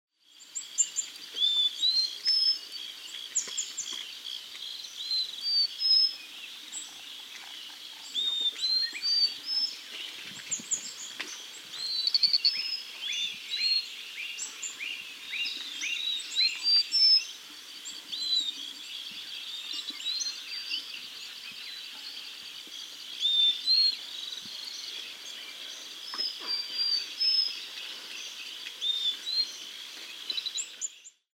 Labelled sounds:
Southern Citril (Crithagra hyposticta)
- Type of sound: song
- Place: Plains around Chelinda, Nyika NP, Malawi
- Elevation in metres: 2400
- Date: 2017-12-10 17:30
- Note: Around small forest patches amidst extensive grassy plains on the plateau